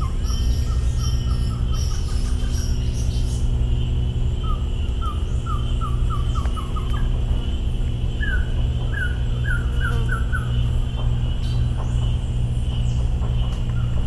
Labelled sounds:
Blackish-grey Antshrike (Thamnophilus nigrocinereus)
- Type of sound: song